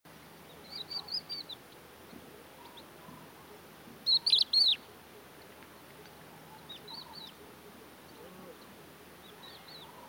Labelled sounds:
Crested Lark (Galerida cristata)
- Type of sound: call
- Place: Tierra de Trujillo (near La Aldea del Obispo), Cáceres, Extremadura, Spain
- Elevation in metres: 400
- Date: 2019-01-13 8:37